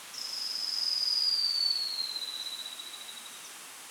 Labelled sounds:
White-striped Woodcreeper (Lepidocolaptes leucogaster)
- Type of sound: call
- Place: Senguio, Michoacán, Mexico
- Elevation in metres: 2500
- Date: 2019-03-07 18:30